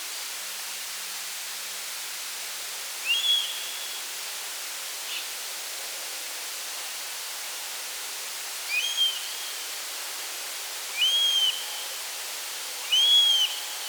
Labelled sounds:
Eurasian Stone-curlew (Burhinus oedicnemus)